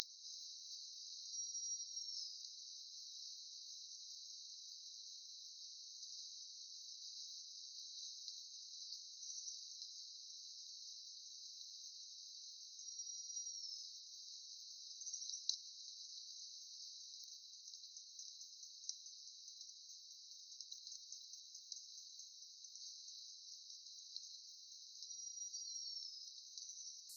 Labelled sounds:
Maroon-belted Chat-Tyrant (Ochthoeca thoracica)
- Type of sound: song?
- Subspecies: angustifasciata
- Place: Valle Hermosa, Abra Patricia, San Martin, Peru
- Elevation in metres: 1600
- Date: 2006-09-29 09:00
- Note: 99%, bird not seen. Cut below 4kHz and above 7kHz to enhance clearity. Ssp assumed